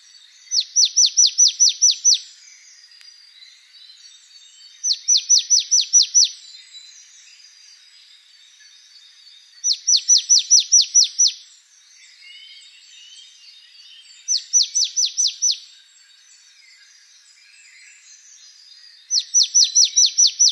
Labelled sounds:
Marsh Tit (Poecile palustris)